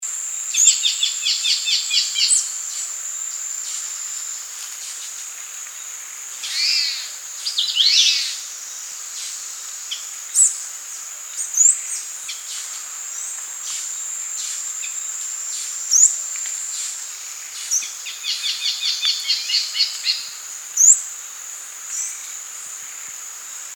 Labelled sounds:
Buff-cheeked Greenlet (Pachysylvia muscicapina)
- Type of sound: call, song
- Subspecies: muscicapina
- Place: Iwokrama Forest, Guyana
- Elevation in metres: 50
- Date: 2006-11-22 08:43
- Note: Mostly calls of a bird in a mixed flock, but there is a short song at 7.5s